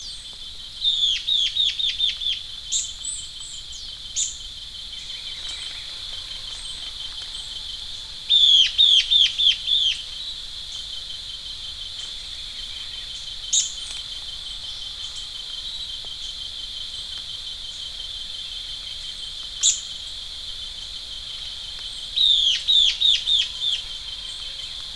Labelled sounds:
Euler's Flycatcher (Lathrotriccus euleri)
- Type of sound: song
- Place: Carmo road, Rio de Janeiro, Brazil
- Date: 2004-07-28 08:00
- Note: ID certainty 100%. (Archiv. tape 325 side A track 43 seq. A)